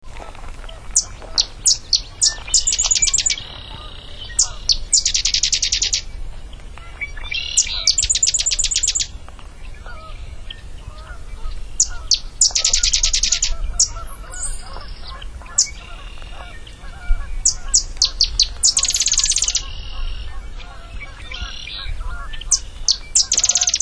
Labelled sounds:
Sedge Wren (Cistothorus stellaris)
- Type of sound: song
- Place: Bosque del Apache WR, Socorro County, New Mexico, United States
- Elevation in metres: 1400
- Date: 2016-04-23 07:30